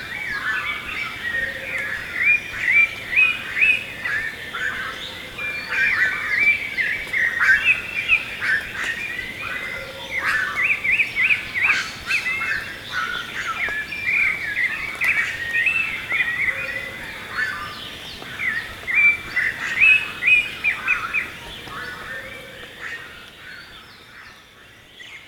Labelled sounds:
Rufous-bellied Thrush (Turdus rufiventris)
- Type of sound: song